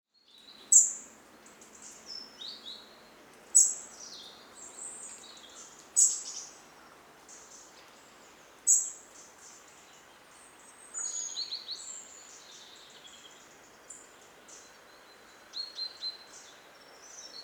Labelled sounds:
European Robin (Erithacus rubecula)
- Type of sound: call
- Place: L'âne qui vole (near Cordes-sur-Ciel), Tarn, Occitanie, France
- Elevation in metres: 180
- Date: 2022-10-26 08:30
- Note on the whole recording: High-pass filtered. ls-14+ stereo clippy em272